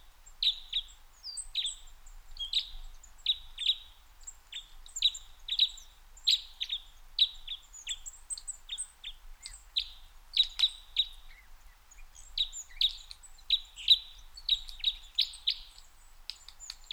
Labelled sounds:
Red Crossbill (Loxia curvirostra)